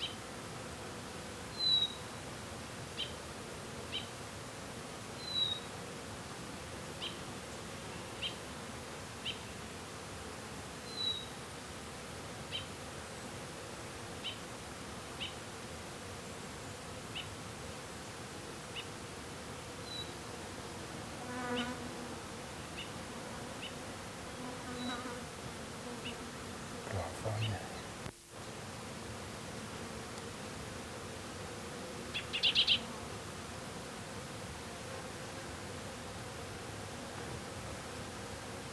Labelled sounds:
Blue-naped Chlorophonia (Chlorophonia cyanea)